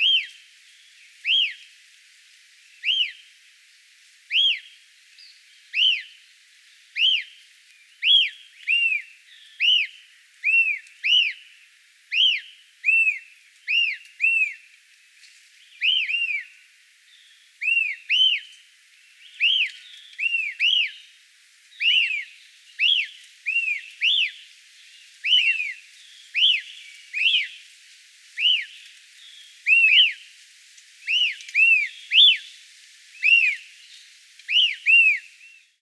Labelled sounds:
Chilean Elaenia (Elaenia chilensis)
- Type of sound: call